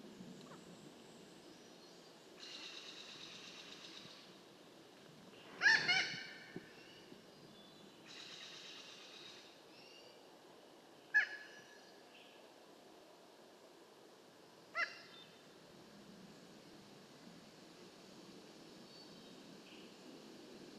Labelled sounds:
Thick-billed Parrot (Rhynchopsitta pachyrhyncha)
- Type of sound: call